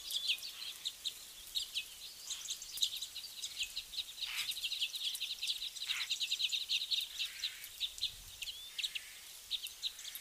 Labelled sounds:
Red Crossbill (Loxia curvirostra)